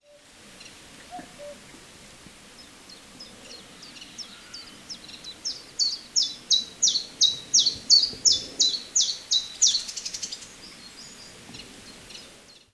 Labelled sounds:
Common Chiffchaff (Phylloscopus collybita)
- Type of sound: song
- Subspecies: collybita
- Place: Kapelpolder, Boekhoute, Belgium
- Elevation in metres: 0
- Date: 2022-05-04 14:00